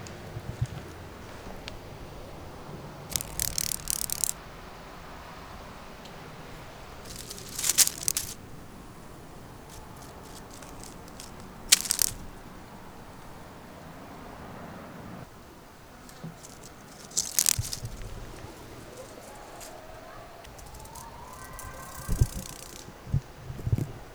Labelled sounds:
Rattle Grasshopper (Psophus stridulus)
- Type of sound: calling song